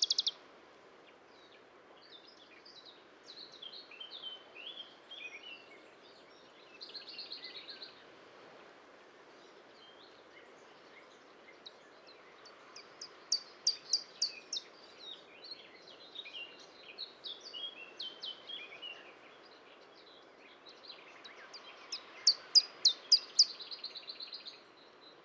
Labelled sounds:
Iberian Chiffchaff (Phylloscopus ibericus)
- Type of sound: song